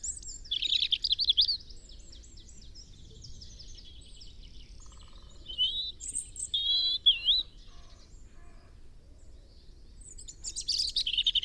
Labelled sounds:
European Robin (Erithacus rubecula)
- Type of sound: song
- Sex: male
- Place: Ryedale District (near West Lutton), North Yorkshire, England, United Kingdom
- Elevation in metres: 100
- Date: 2015-03-08 08:26
- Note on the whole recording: Robin song ... not filtered ... parabolic ... bird scarers